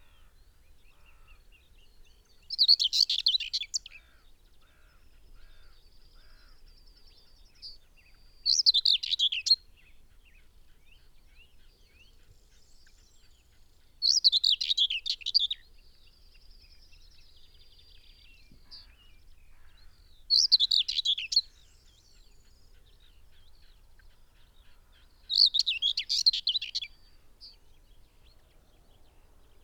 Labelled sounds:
Common Whitethroat (Curruca communis)
- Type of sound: song